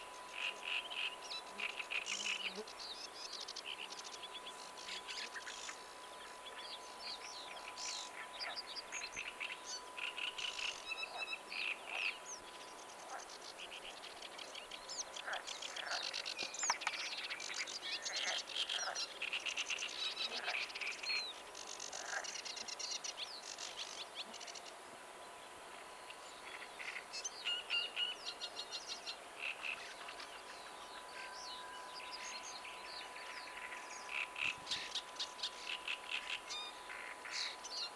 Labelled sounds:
Sedge Warbler (Acrocephalus schoenobaenus)
- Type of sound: song